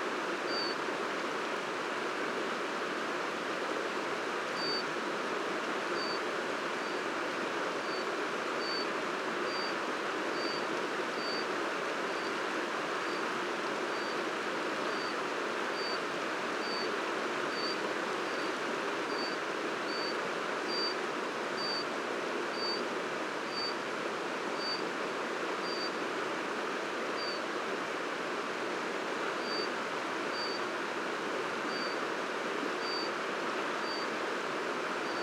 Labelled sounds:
Plumbeous Water Redstart (Phoenicurus fuliginosus)
- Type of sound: call